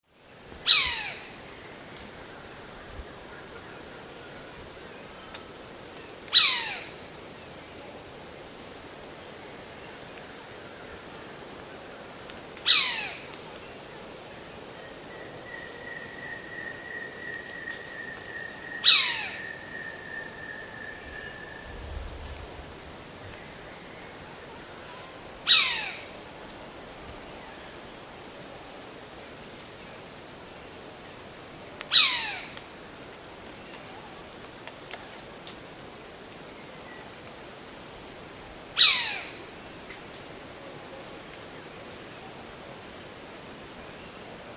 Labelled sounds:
Bar-bellied Pitta (Hydrornis elliotii)
- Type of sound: song
- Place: Cat Tien National Park, Cochinchina, Vietnam
- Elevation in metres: 370